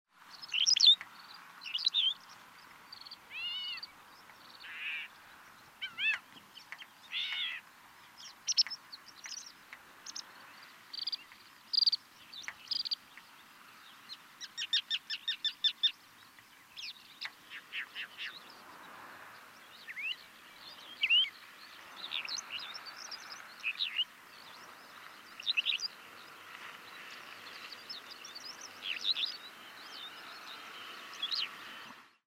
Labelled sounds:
Tibetan Lark (Melanocorypha maxima)